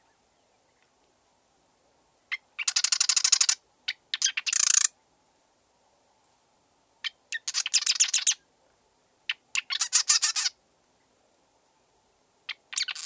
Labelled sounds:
Marsh Wren (Cistothorus palustris)
- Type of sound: song